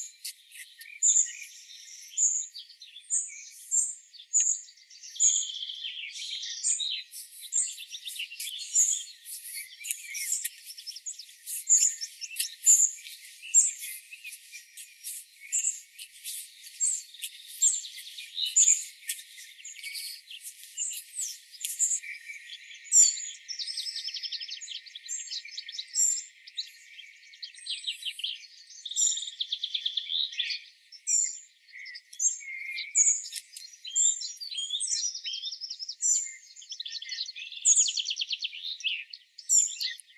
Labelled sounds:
European Robin (Erithacus rubecula)
- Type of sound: call